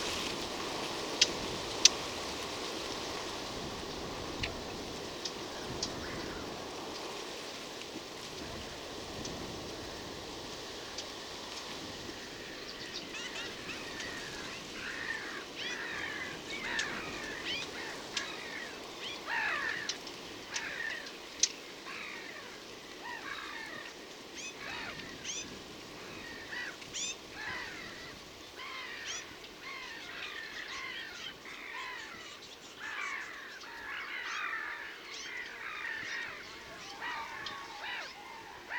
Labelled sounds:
Lesser Whitethroat (Curruca curruca)